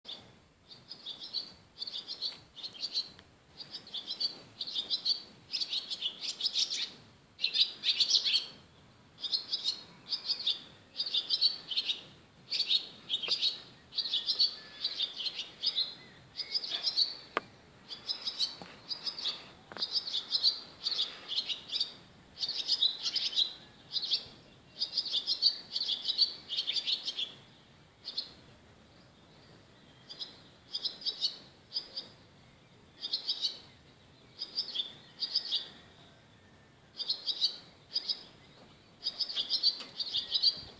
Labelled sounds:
Barn Swallow (Hirundo rustica)
- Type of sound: call
- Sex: male
- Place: san josé de la rinconada, sevilla, andalucía, Spain
- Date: 2014-03-20
- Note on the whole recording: Recorded for my friend Diana Valiente with a movile in the house. Grabado en su casa por mi amiga Diana Valiente con un móvil. El lugar es un pequeño pueblo. no ha conseguido encontrar el nido de esta ave